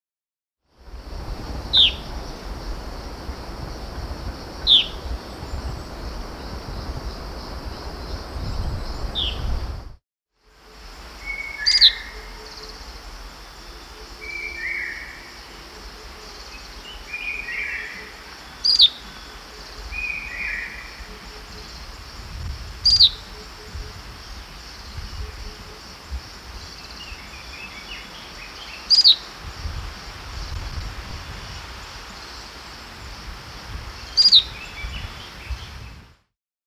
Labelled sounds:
Whiskered Yuhina (Yuhina flavicollis)
- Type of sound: call, song
- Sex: female, male
- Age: adult
- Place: east of Wangdue Phodrang, Bhutan
- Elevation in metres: 2100
- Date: 1994-05-02 14:30